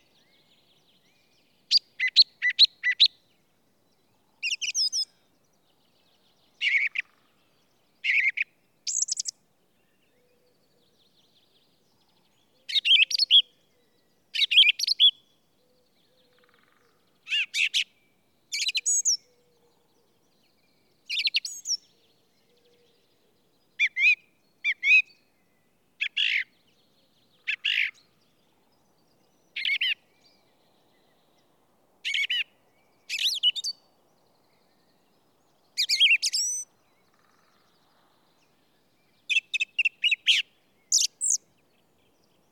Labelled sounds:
Song Thrush (Turdus philomelos)
- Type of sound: song